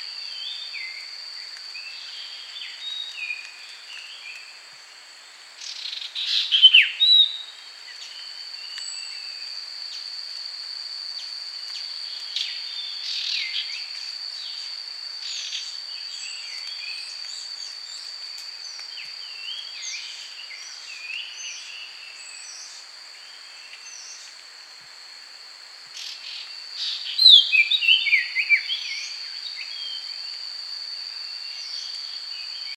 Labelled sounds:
Common Iora (Aegithina tiphia)
- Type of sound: song